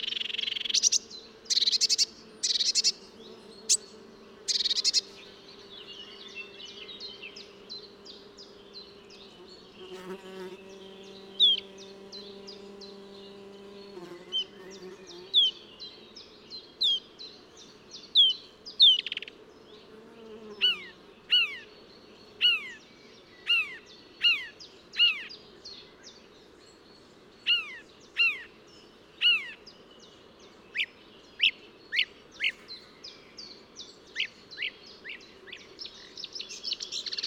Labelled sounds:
Marsh Warbler (Acrocephalus palustris)
- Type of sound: song